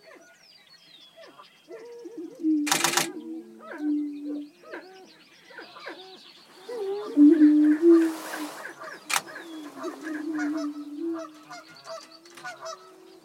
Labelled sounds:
Greater Prairie Chicken (Tympanuchus cupido)
- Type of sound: song